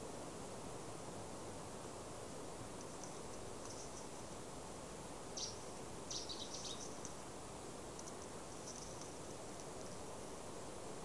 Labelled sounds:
Cetti's Warbler (Cettia cetti)
- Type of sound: song